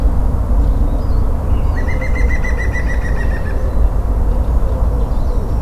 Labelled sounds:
European Green Woodpecker (Picus viridis)
- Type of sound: call
- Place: Dziki Park Angielski na Gocławiu (near Warszawa), Warszawa, Mazowieckie, Poland
- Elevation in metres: 80
- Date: 2024-03-26 05:00